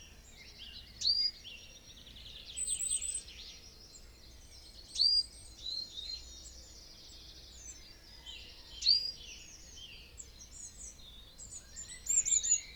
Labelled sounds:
Coal Tit (Periparus ater)
- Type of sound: call